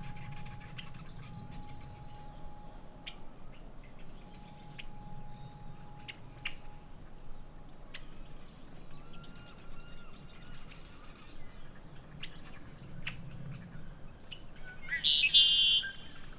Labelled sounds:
Red-winged Blackbird (Agelaius phoeniceus)